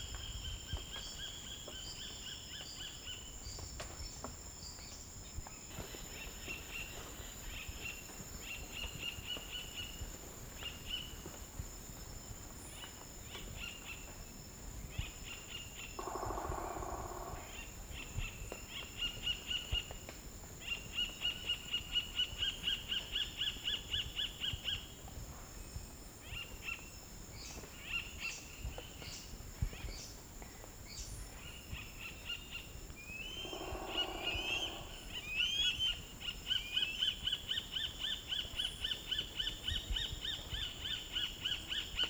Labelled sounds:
Roadside Hawk (Rupornis magnirostris)
- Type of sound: alarm call